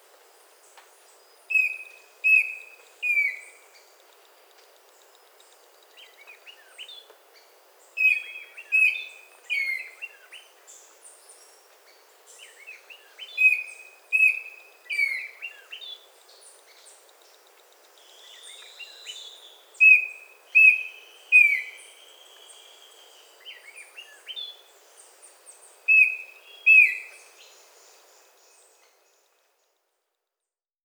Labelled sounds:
Chestnut-backed Antbird (Poliocrania exsul)
- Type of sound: song
- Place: Mindo, Cantón San Miguel de Los Bancos, Pichincha, Ecuador
- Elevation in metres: 1300
- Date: 2023-09-24 08:30